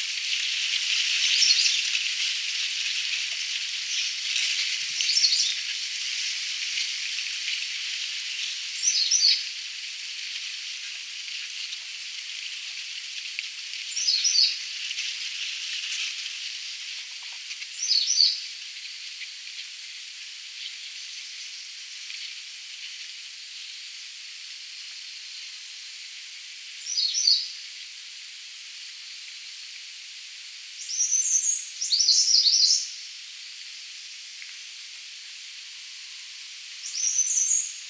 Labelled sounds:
Hainan Leaf Warbler (Phylloscopus hainanus)